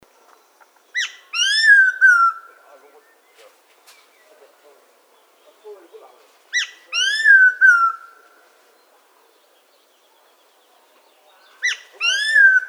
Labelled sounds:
Spotted Laughingthrush (Ianthocincla ocellata)
- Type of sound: song
- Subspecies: artemisiae
- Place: Emeishan, temple trail at 2400m, Sichuan, China
- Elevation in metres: 2400
- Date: 2014-05-27 18:29
- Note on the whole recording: Same individual as XC183782, XC183783, XC183784